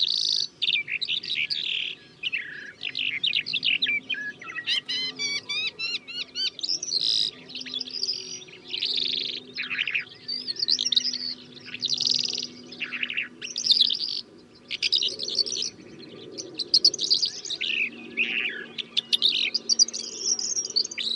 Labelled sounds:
Calandra Lark (Melanocorypha calandra)
- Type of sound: song